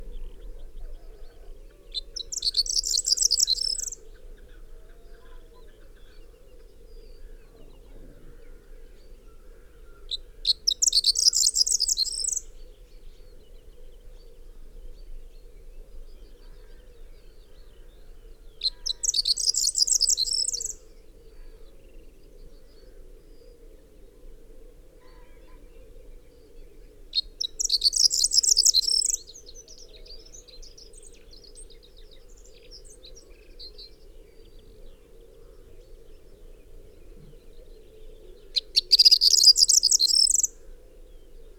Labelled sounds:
Corn Bunting (Emberiza calandra)
- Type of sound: song
- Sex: male
- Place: Ryedale District (near Helperthorpe), North Yorkshire, England, United Kingdom
- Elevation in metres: 90
- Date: 2012-03-04 06:40
- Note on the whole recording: Corn bunting soundscape ... not filtered ... parabolic